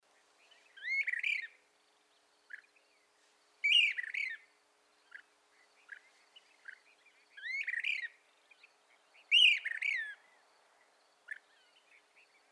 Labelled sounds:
Brown-crested Flycatcher (Myiarchus tyrannulus)
- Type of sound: dawn song
- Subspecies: magister
- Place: Portal, Arizona, United States
- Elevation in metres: 1400
- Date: 2012-06-08 04:28
- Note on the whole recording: given in mesquites away from riparian